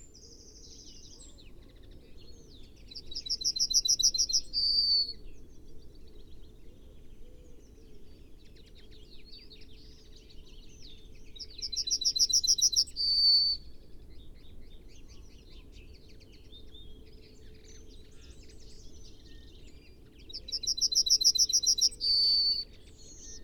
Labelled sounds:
Yellowhammer (Emberiza citrinella)
- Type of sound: song